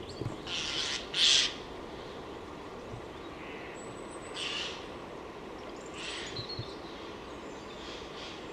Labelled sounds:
Eurasian Jay (Garrulus glandarius)
- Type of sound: flight call
- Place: Carolles, Manche, Normandie, France
- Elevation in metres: 30
- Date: 2021-02-15 12:00